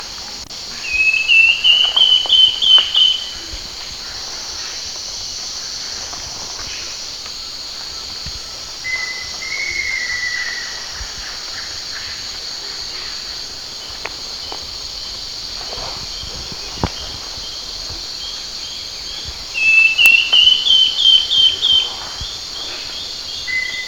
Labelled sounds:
Sooty Antbird (Percnostola fortis)
- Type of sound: song
- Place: Sacha Lodge, Rio Napo, Orellana, Ecuador
- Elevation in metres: 250
- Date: 1998-03-04